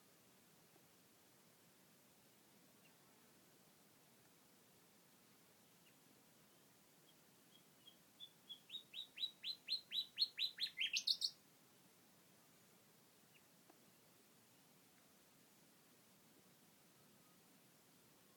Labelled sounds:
Noisy Scrubbird (Atrichornis clamosus)
- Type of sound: song